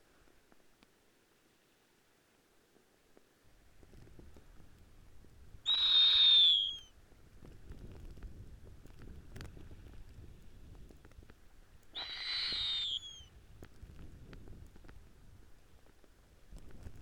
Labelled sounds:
Snowy Owl (Bubo scandiacus)